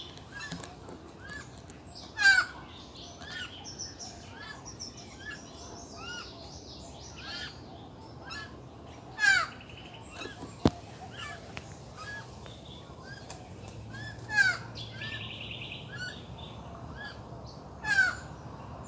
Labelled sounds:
Helmeted Friarbird (Philemon buceroides)
- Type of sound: call
- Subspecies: gordoni
- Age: adult
- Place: Charles Darwin University, Darwin Municipality, Northern Territory, Australia
- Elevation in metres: 10
- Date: 2021-06-19 08:22
- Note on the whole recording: two birds vocalising: the softer calls made by one bird with a very large green grasshopper in its beak was in the process of softening it up (by bashing against its perch) and swallowing it; the louder calls (as at 0:09 and 0:14) were made by the other bird (possibly the first one's mate, sibling, or offspring) who seemed to be requesting the food to be shared, and although the grasshopper was consumed completely, no food-sharing took place